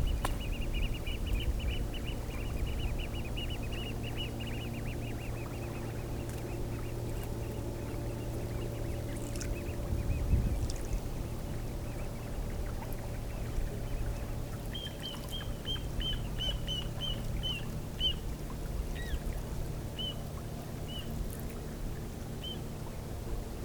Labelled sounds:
Eurasian Oystercatcher (Haematopus ostralegus)
- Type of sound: call